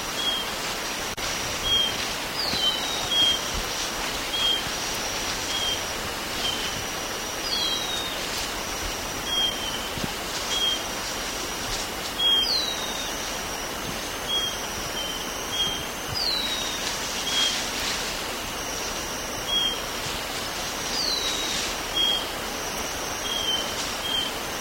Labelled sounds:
Blue-naped Chlorophonia (Chlorophonia cyanea)
- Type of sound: call